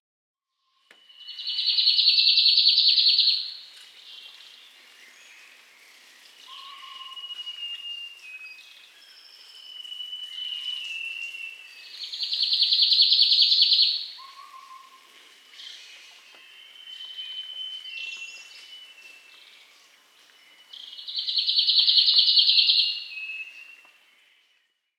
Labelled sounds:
Hume's Treecreeper (Certhia manipurensis)
- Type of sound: song
- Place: Doi Pha Hom Pok National Park, Fang, Chiang Mai, Thailand
- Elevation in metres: 1700
- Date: 2016-03-03 17:00